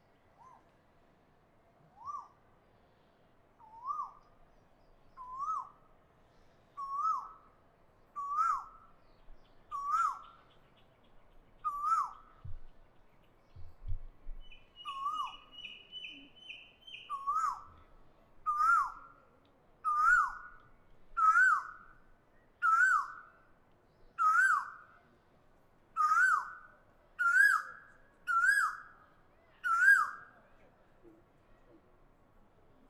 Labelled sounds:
Asian Koel (Eudynamys scolopaceus)